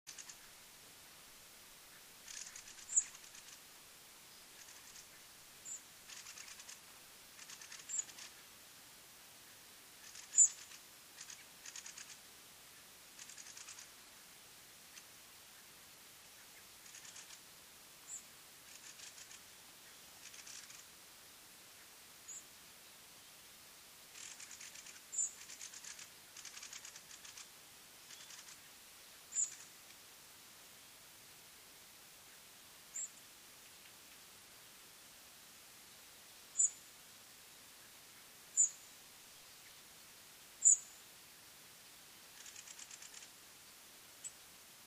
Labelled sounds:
Hawfinch (Coccothraustes coccothraustes)
- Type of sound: call
- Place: cortijo los quejigares, sierra de las nieves, málaga, andalucía, Spain
- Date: 2016-02-02